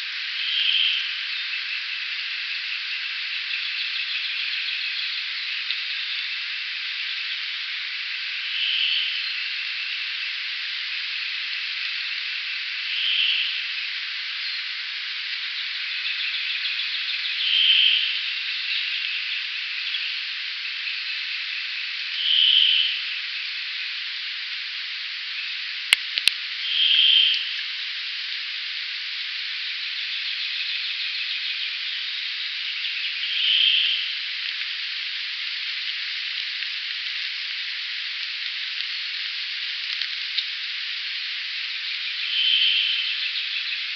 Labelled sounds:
Brambling (Fringilla montifringilla)
- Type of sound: call